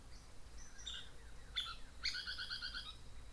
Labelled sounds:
White-spotted Woodpecker (Veniliornis spilogaster)
- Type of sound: song
- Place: Botucatu, São Paulo, Brazil
- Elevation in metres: 850
- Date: 2018-06-19 08:30